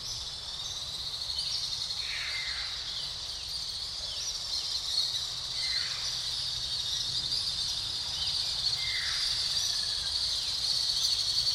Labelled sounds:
Alpine Swift (Tachymarptis melba)